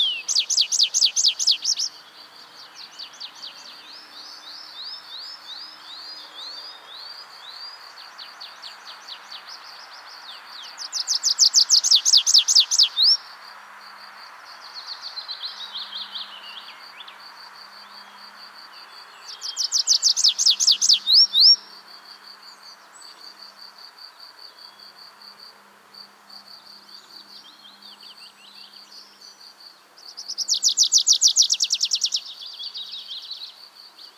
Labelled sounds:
Tree Pipit (Anthus trivialis)
- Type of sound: song